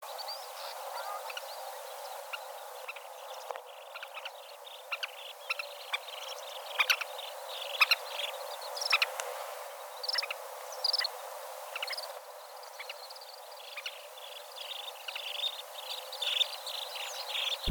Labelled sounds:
Black-winged Pratincole (Glareola nordmanni)
- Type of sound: flight call
- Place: Kazaly District, Kyzylorda Province, Kazakhstan
- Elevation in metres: 90
- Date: 2014-05-16 06:00